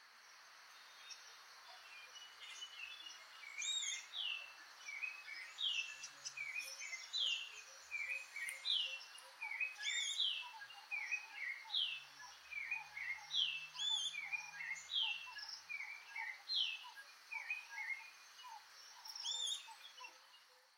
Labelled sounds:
Rufous-tailed Palm Thrush (Cichladusa ruficauda)
- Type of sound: song
- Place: TASOK grounds, Kinshasa, Congo (Democratic Republic)
- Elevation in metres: 340
- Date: 2016-02-06 07:30
- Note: Common species in Kinshasa city